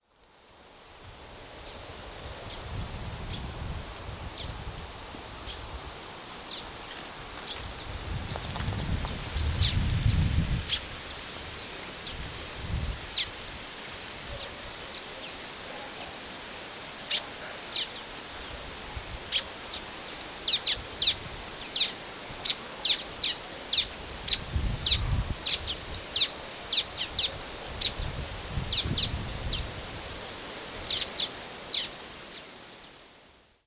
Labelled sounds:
Common Waxbill (Estrilda astrild)
- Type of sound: call
- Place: Paul do Boquilobo, Golegã, Santarém District, Portugal
- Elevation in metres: 20
- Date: 2017-10-28 15:00